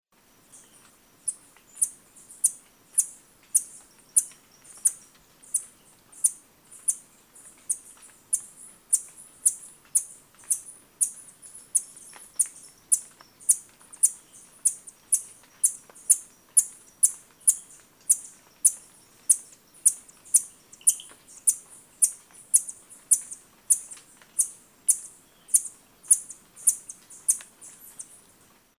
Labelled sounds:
Dusky Bush Tanager (Chlorospingus semifuscus)
- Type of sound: song
- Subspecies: semifuscus
- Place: Esmeraldas: San Vicente Alto, Cordillera de Lachas, Cotacachi-Cayapas Ecological Reserve, Ecuador
- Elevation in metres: 1750